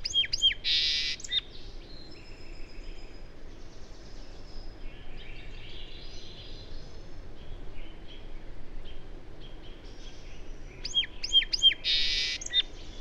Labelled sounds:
Song Sparrow (Melospiza melodia)
- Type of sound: song